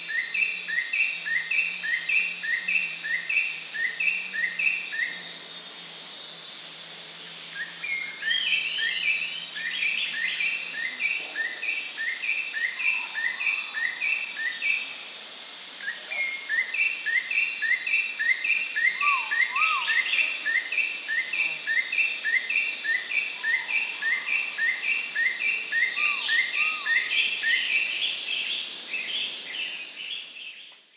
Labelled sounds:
Rufous-tailed Tailorbird (Orthotomus sericeus)
- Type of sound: song